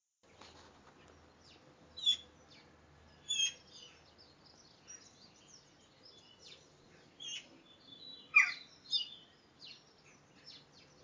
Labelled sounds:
Eurasian Magpie (Pica pica)
- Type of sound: begging call
- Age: adult
- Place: COMINES-WARNETON, Comines, Jardin, HAINAUT, WALLONIE., Belgium
- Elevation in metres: 20
- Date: 2021-04-20 10:00
- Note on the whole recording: J'ai atténué les bruits de fonds et supprimé des passages "parasités" par des bruits divers. Un adulte émettait ces petits cris, tout en battant des ailes comme un juvénile qui quémande la nourriture (femelle ?) en présence d'un autre adulte (mâle ?). Cette scène a été enregistrée près d'un endroit où je soupçonne, pour l'instant, que des (ces) pies ont installé leur nid